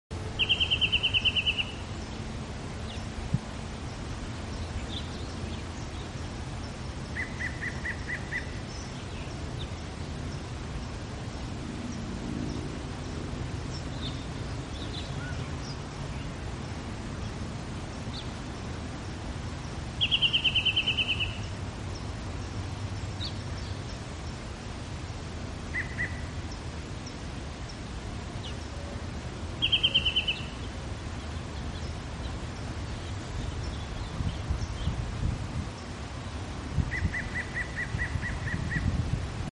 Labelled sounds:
Yellow-breasted Chat (Icteria virens)
- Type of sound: song
- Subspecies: auricollis
- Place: Irvine, Orange County, California, United States
- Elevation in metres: 10
- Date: 2014-05-28 15:30
- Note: Riparian habitat area of large urban park with lake. Bird unseen during recording